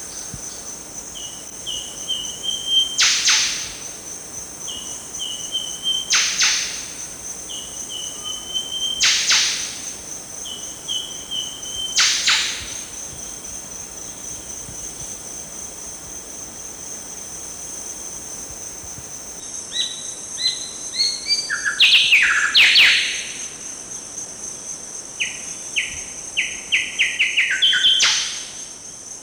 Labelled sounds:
Oriole Whistler (Pachycephala orioloides)
- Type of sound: song